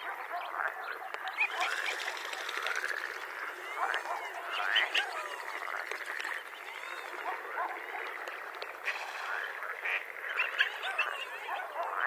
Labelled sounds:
Common Pochard (Aythya ferina)